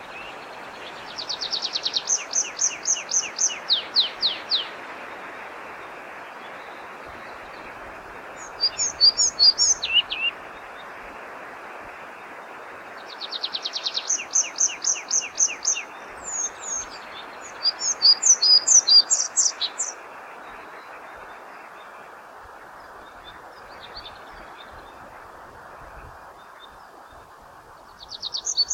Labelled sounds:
Semicollared Flycatcher (Ficedula semitorquata)
- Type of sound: song